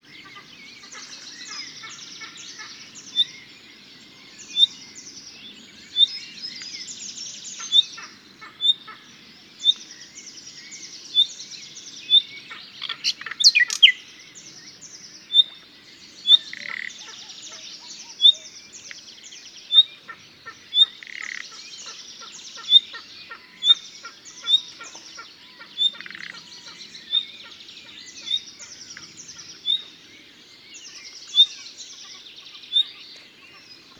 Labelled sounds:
Spanish Imperial Eagle (Aquila adalberti)
- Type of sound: call
- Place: PN de Monfrague, Extremadura, Spain
- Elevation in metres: 280
- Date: 2013-04-07 07:44
- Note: Call of breeding bird